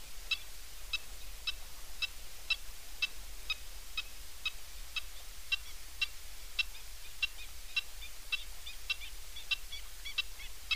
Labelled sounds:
Black-winged Stilt (Himantopus himantopus)
- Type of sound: call